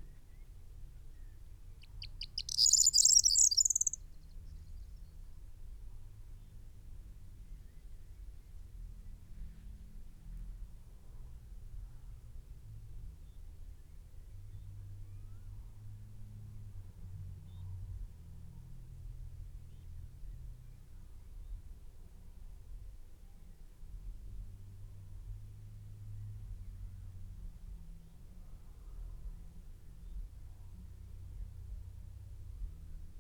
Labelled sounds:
Corn Bunting (Emberiza calandra)
- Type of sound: song